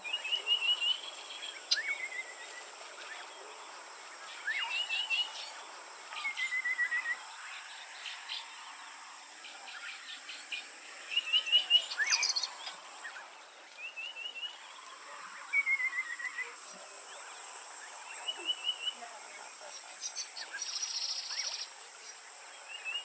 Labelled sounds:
Papyrus Gonolek (Laniarius mufumbiri)